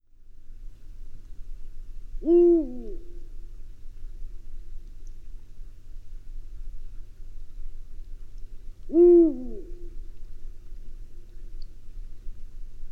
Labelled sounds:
Eurasian Eagle-Owl (Bubo bubo)
- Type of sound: song
- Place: Umeå stad, Västerbottens län, Sweden
- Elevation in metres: 10
- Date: 2018-04-15 00:00